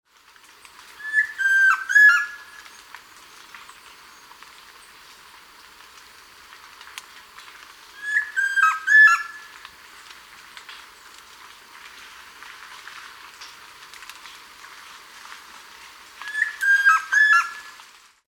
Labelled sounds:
Chestnut-crowned Antpitta (Grallaria ruficapilla)
- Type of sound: song
- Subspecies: ruficapilla
- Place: Napo: 'Cabañas San Isidro', 1-2 km SW Cosanga, Ecuador
- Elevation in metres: 2000